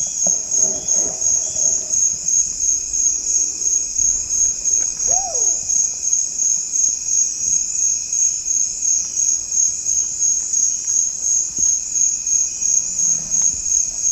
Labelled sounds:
Black-and-white Owl (Strix nigrolineata)
- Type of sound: call